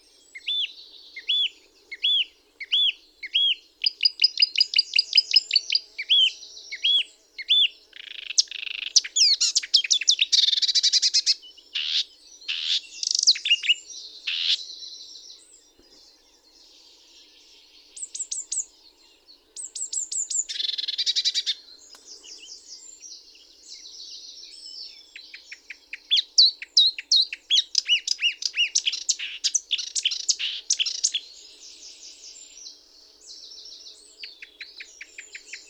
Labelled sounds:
Marsh Warbler (Acrocephalus palustris)
- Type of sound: song